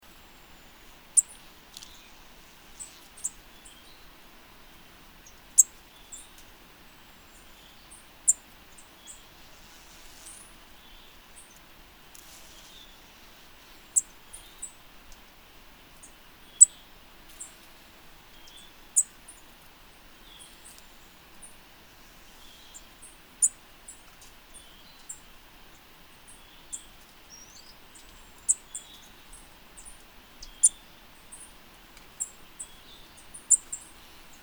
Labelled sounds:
Drab Hemispingus (Pseudospingus xanthophthalmus)
- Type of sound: call
- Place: Apalla-Andamarca Road, Junin, Peru
- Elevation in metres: 2700
- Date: 2011-10-01 16:00
- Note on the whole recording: natural vocalization; calls from one of a pair in a small mixed flock